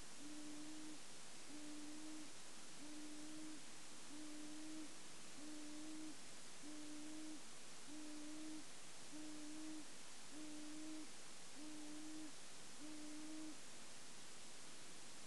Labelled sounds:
Tawny Frogmouth (Podargus strigoides)
- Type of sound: song